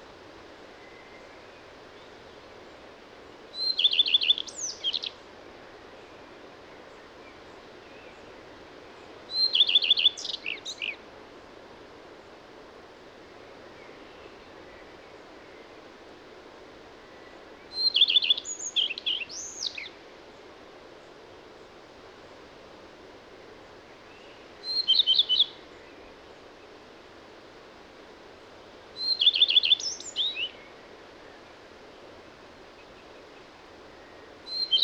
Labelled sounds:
Common Redstart (Phoenicurus phoenicurus)
- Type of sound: song